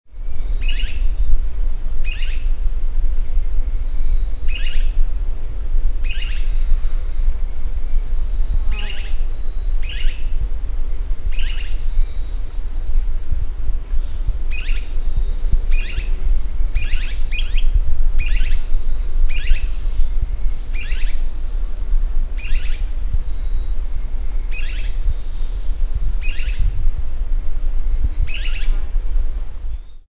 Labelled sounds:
Yellow-throated Flycatcher (Conopias parvus)
- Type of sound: call?
- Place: Allpahuayo-Mishana Reserve, Loreto, Peru
- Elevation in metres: 150
- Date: 2010-05-27 13:05
- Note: After playback. 2 birds seen